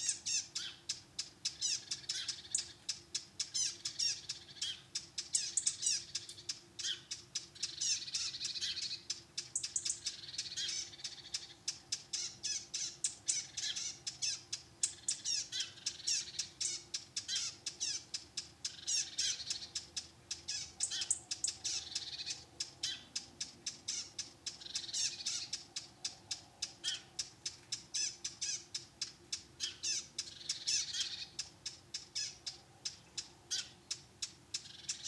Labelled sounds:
Eurasian Blackcap (Sylvia atricapilla)
- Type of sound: alarm call